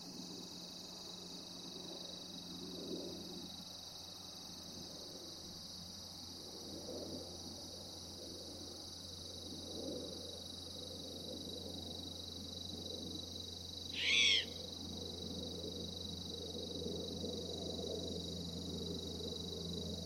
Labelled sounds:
Great Horned Owl (Bubo virginianus)
- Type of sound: call